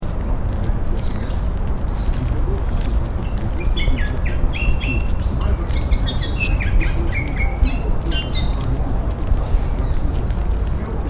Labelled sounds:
Blue-grey Saltator (Saltator coerulescens)
- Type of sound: call
- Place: Manaus, Amazonas, Brazil
- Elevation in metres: 50
- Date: 2011-10-25 09:00